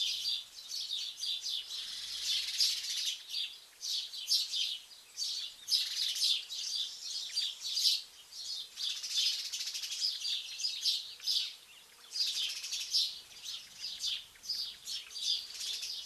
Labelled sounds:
House Sparrow (Passer domesticus)